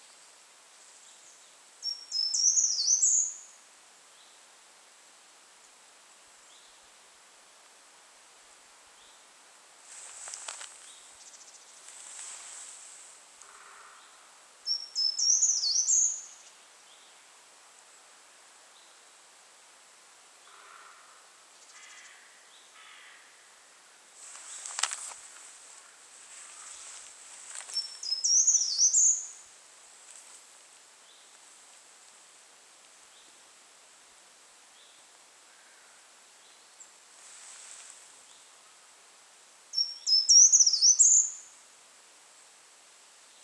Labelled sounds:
Short-toed Treecreeper (Certhia brachydactyla)
- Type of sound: song
- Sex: male
- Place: Stege, Vordingborg Municipality, Region Zealand, Denmark
- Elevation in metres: 2
- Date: 2021-04-02 09:02
- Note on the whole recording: High-Pass filter (1000 Hz) and volume increase (3 dB) using Audacity. Short-toed Treecreeper is not common at the island Møn (in 2021)